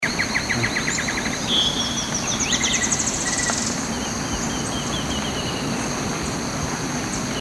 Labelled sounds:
Chestnut-shouldered Antwren (Euchrepomis humeralis)
- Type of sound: song
- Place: Orellana: 'Maxus' road km 37 (27 km SSE Pompeya), Ecuador
- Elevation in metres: 250
- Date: 1994-07-05